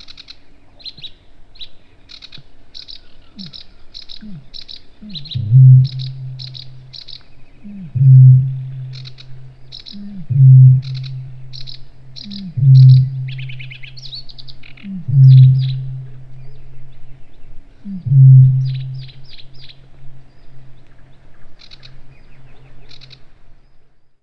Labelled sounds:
Eurasian Bittern (Botaurus stellaris)
- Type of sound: song